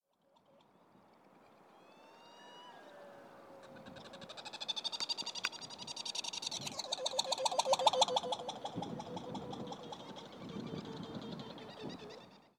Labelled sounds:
Trindade Petrel (Pterodroma arminjoniana)
- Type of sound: flight call
- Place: Round Island, Mauritius
- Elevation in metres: 220
- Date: 2013-06-07 17:00